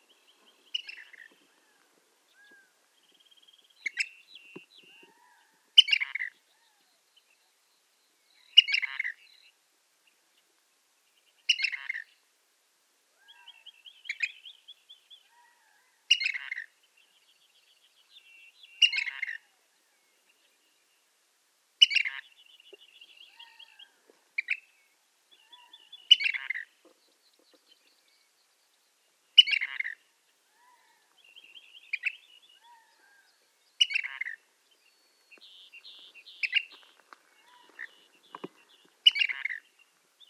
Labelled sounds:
Ash-throated Flycatcher (Myiarchus cinerascens)